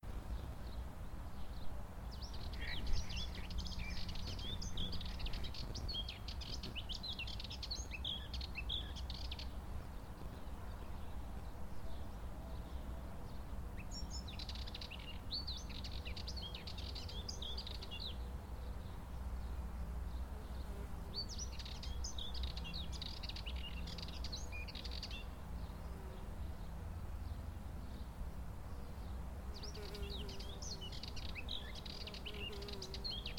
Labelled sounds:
Sardinian Warbler (Curruca melanocephala)
- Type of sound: song
- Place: Tarragonès (near Cambrils), Tarragona, Catalunya, Spain
- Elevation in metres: 30
- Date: 2020-05-21 08:00